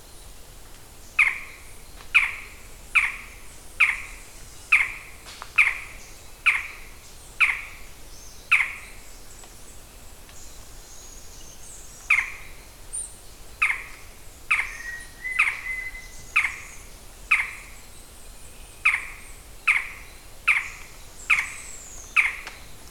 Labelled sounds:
Long-tailed Tapaculo (Scytalopus micropterus)
- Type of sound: song